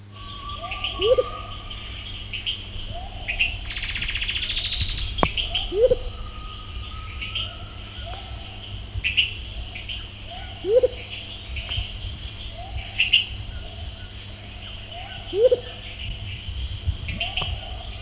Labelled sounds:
Amazonian Motmot (Momotus momota)
- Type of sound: call
- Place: Cocha Cashu Biological Station, Manu National Park, Peru
- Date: 2001-09-10
- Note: series of five calls. Habitat: Evergreen lowland forest, Flood plain forest. Ref: CC6B800